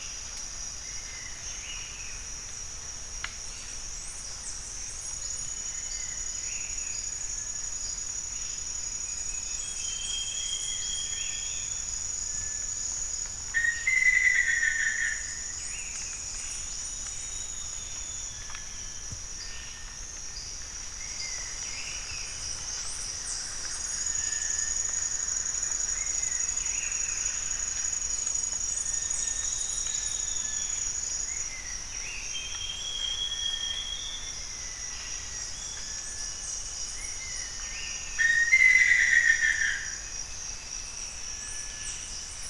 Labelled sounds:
Black-faced Antthrush (Formicarius analis)
- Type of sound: song